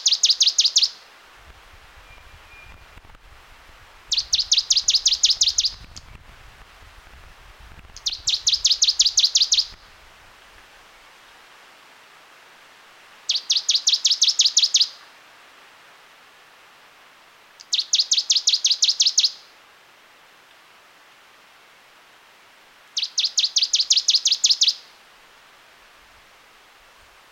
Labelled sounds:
Rufescent Prinia (Prinia rufescens)
- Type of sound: song